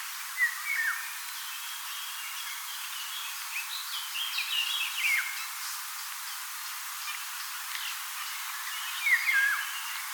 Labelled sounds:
Eurasian Golden Oriole (Oriolus oriolus)
- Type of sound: song